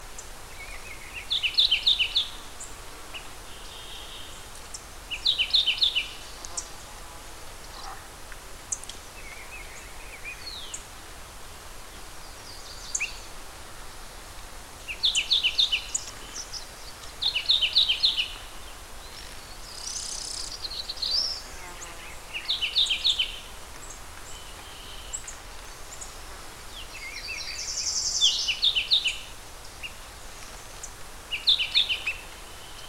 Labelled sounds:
Olive Warbler (Peucedramus taeniatus)
- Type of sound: song
- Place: Barranca Rancho Liebre, Sinaloa, Mexico
- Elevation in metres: 1900
- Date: 2002-04-03 10:30
- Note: ID certainty 90%. (Archiv. tape 145 side B track 42 seq. B)